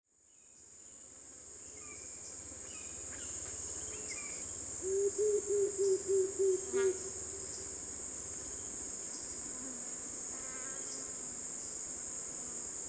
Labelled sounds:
Spectacled Imperial Pigeon (Ducula perspicillata)
- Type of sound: song
- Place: Lolobata National Park, Binagara Halmahera, Indonesia
- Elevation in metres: 190
- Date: 2015-01-04 16:33